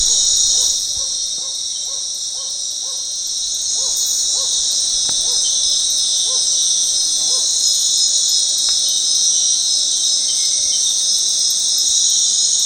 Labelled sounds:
Long-tailed Potoo (Nyctibius aethereus)
- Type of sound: call
- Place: Tierra Blanca, Loreto, Peru
- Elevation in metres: 170
- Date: 2013-06-15 18:00